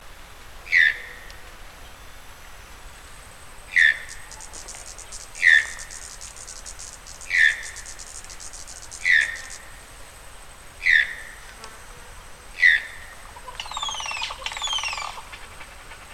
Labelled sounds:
Channel-billed Toucan (Ramphastos vitellinus)
- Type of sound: song
- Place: La Sirena, El Palmar, Bolivar, Venezuela
- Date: 2003-08-05 18:00
- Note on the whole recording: ID certainty 100%. (Archiv. tape 176 side A track 37 seq. A)